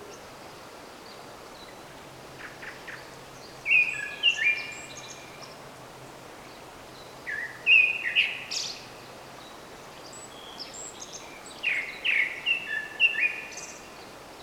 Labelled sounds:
Grey-backed Thrush (Turdus hortulorum)
- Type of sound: song